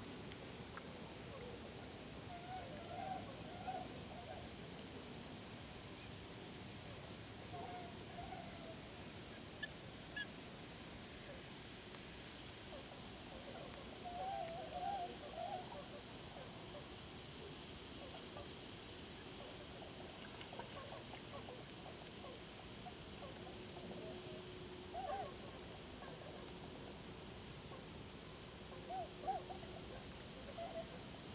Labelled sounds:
Tundra Swan (Cygnus columbianus)
- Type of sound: nocturnal flight call